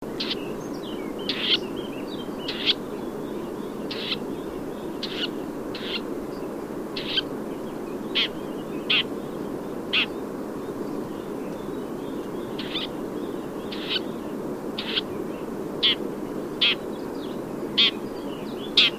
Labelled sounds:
Red-backed Shrike (Lanius collurio)
- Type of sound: call, song
- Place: Sent GR, Switzerland
- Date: 2007-05-31